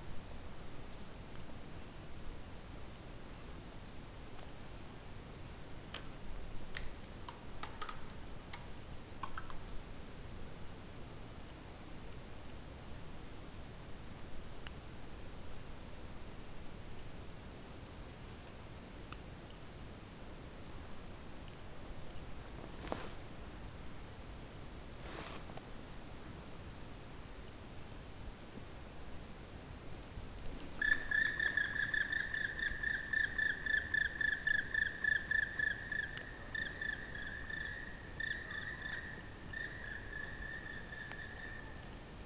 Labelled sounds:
Black Woodpecker (Dryocopus martius)